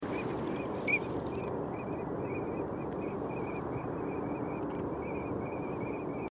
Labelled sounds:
Eurasian Teal (Anas crecca)
- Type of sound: call
- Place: West Thurrock Marshes, Thurrock, England, United Kingdom
- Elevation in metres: 0
- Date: 2016-02-23 16:30